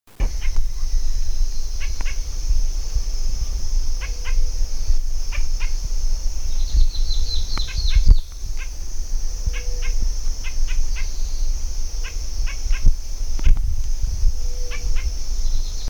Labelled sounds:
Cabanis's Spinetail (Synallaxis cabanisi)
- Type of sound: song
- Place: Amazonia Lodge, Alto Madre de Dios, Peru
- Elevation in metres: 500
- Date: 2003-09-04 9:00